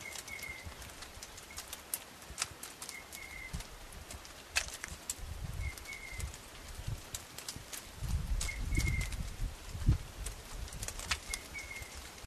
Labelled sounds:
Equatorial Antpitta (Grallaria saturata)
- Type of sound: song